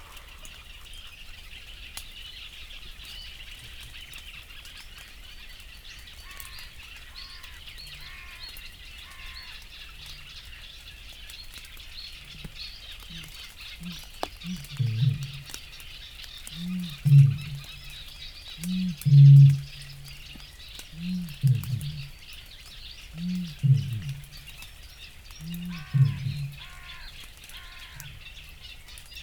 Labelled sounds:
Eurasian Bittern (Botaurus stellaris)
- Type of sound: song